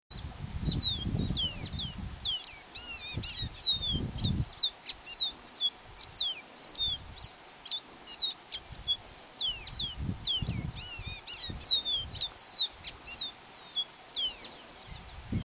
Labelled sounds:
Chestnut Seedeater (Sporophila cinnamomea)
- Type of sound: song
- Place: La Lorencita, Lavalleja, Uruguay
- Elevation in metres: 00
- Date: 2010-11-21 15:50